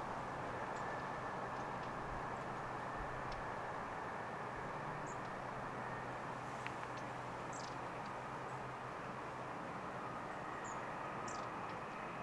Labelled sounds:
Long-tailed Tit (Aegithalos caudatus)